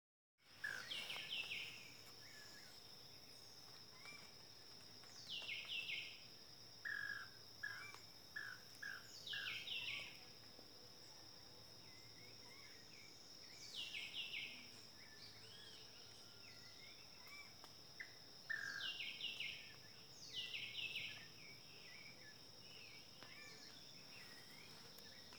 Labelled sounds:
Clay-colored Thrush (Turdus grayi)
- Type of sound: song
- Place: Restrepo, Valle del Cauca, Colombia
- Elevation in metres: 1400
- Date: 2018-08-03 08:00